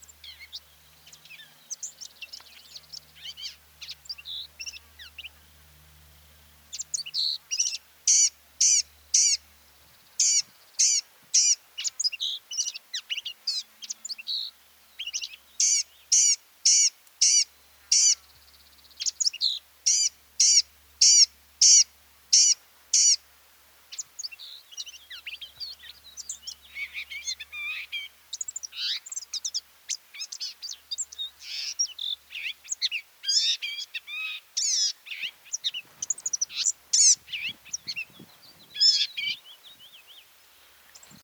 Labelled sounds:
Blue-grey Gnatcatcher (Polioptila caerulea)
- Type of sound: song